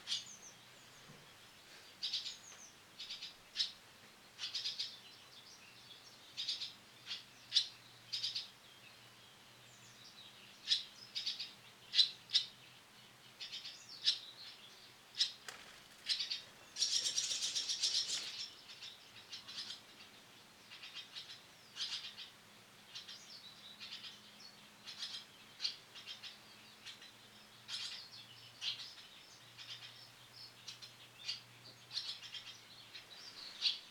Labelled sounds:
Barn Swallow (Hirundo rustica)